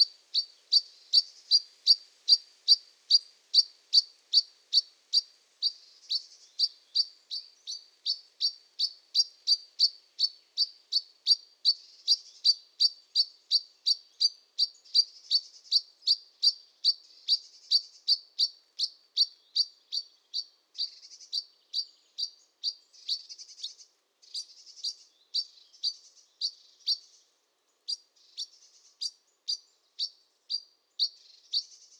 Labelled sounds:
European Pied Flycatcher (Ficedula hypoleuca)